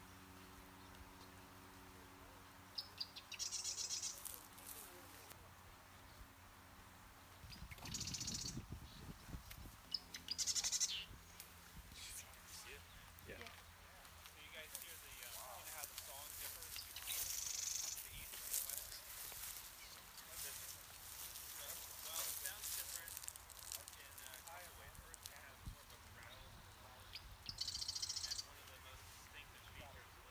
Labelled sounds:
Marsh Wren (Cistothorus palustris)
- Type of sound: song